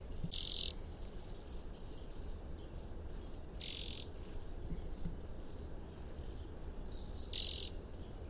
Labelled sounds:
Crescent-chested Warbler (Oreothlypis superciliosa)
- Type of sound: song
- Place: Mex DF entrance Desierto de los Leones, Mexico
- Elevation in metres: 2900
- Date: 2016-06-18 09:30